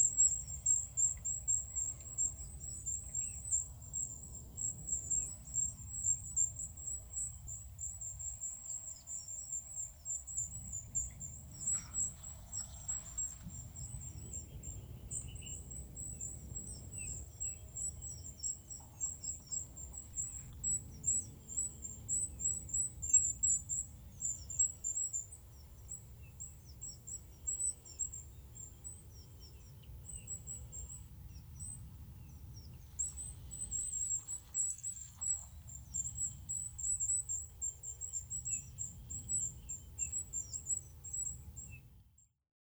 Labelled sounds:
Goldcrest (Regulus regulus)